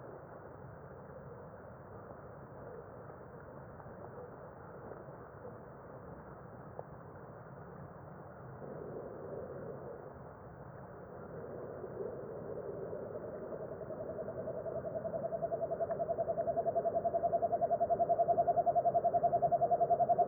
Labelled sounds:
Yungas Screech Owl (Megascops hoyi)
- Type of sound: call